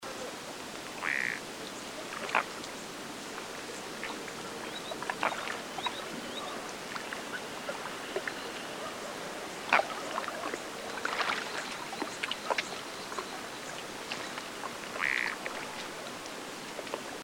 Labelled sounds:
Andean Duck (Oxyura ferruginea)
- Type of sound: call
- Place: Imbabura: Lago San Pablo, Ecuador
- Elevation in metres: 2700
- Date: 2015-10-18 11:28